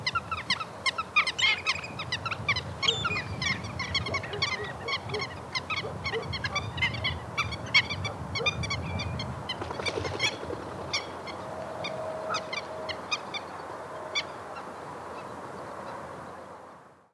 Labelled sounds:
Black-tailed Godwit (Limosa limosa)
- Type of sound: call
- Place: Salinas da Ribeira do Almargem, Tavira, Faro, Portugal
- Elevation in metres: 0
- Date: 2021-11-04 17:52